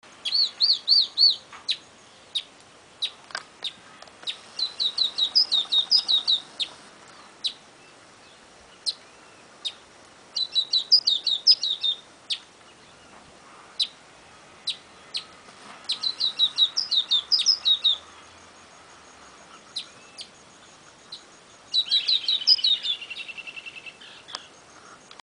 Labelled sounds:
Masked Gnatcatcher (Polioptila dumicola)
- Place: Praia do Capri - São Francisco do Sul - SC, Brazil
- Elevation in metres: 0
- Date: 2009-10-21 11:00